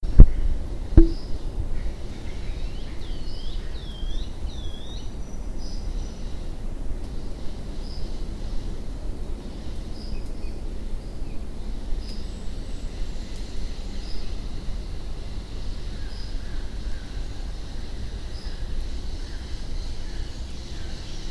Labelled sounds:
Band-tailed Antwren (Myrmotherula urosticta)
- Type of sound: call, song
- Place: Reserva Biológica de Sooretama, ES, Brazil
- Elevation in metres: 60
- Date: 2016-03-31 06:40
- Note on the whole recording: A pair of birds seen at the understory of the Sooretama Biological Reserve. Song and calls